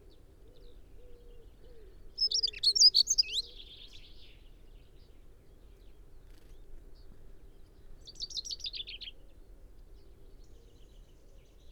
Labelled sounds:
Dunnock (Prunella modularis)
- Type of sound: song